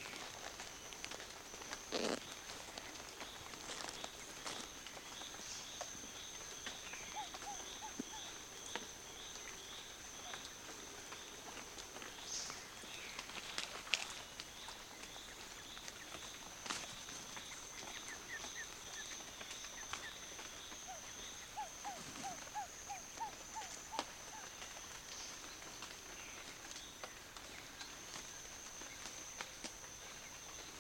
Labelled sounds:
Salvin's Curassow (Mitu salvini)
- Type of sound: call